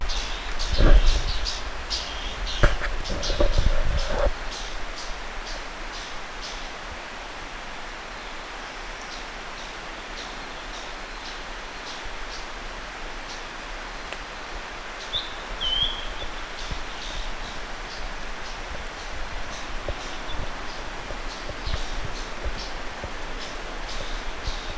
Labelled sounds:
Horsfield's Babbler (Malacocincla sepiaria)
- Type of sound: alarm call
- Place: Tawau Hills Park, Sabah, Malaysia
- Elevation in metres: 266
- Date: 2011-04-11 06:30